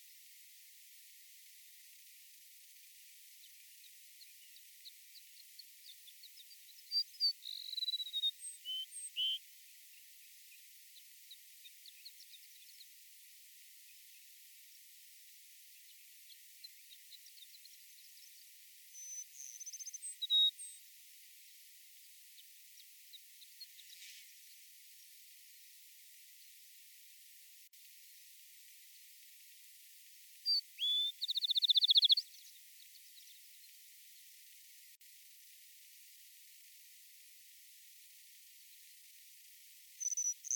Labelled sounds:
Cassin's Sparrow (Peucaea cassinii)
- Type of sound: song